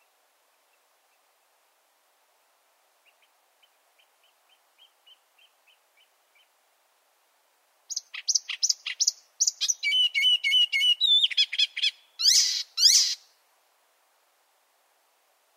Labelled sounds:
Icterine Warbler (Hippolais icterina)
- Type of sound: song